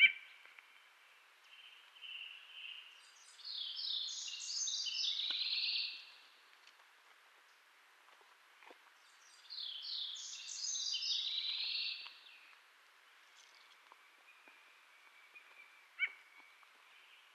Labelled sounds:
White-breasted Nuthatch (Sitta carolinensis)
- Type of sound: song